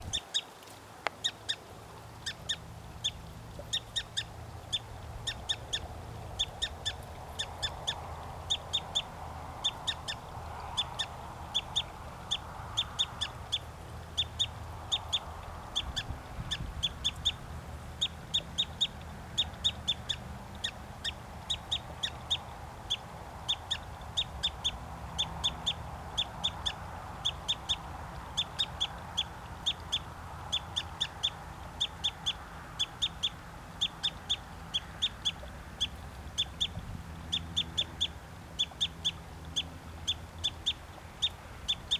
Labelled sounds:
Winter Wren (Troglodytes hiemalis)
- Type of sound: call
- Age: adult
- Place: Hollis, Hillsborough County, New Hampshire, United States
- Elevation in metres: 120
- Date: 2024-01-06 12:48
- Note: Individual was perched only about 3ft from me, in a scrub-shrub marsh. Called in clear view for several minutes